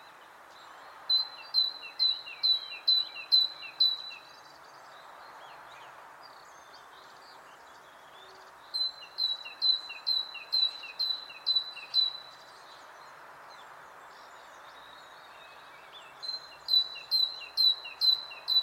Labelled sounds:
Great Tit (Parus major)